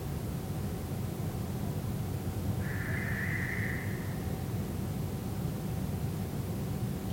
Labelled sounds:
Western Barn Owl (Tyto alba)
- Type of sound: flight call
- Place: Kalmthout, Antwerpen, Vlaanderen, Belgium
- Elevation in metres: 20
- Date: 2020-09-21 08:00